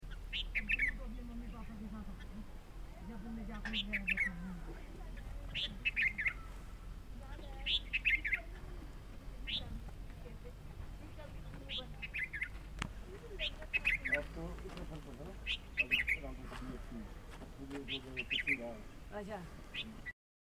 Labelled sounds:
Himalayan Bulbul (Pycnonotus leucogenys)
- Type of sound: call
- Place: Sarahan, Shimla, Himachal Pradesh, India
- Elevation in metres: 2200
- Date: 2012-12-23 17:00